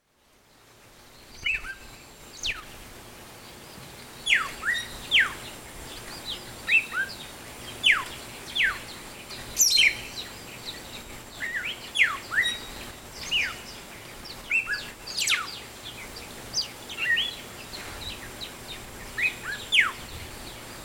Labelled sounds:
Pearly-eyed Thrasher (Margarops fuscatus)
- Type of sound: song
- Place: Pine Cay Airport, North Caicos, Caicos Islands, Bahamas
- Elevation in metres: 0
- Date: 2017-07-27 06:00
- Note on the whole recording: Birds singing at dawn